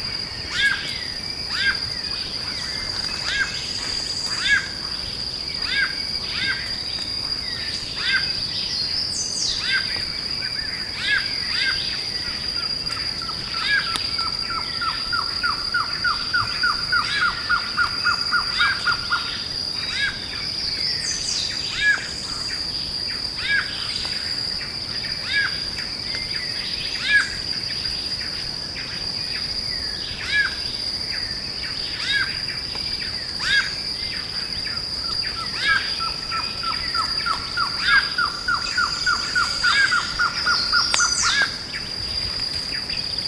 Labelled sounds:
Surucua Trogon (Trogon surrucura)
- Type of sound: song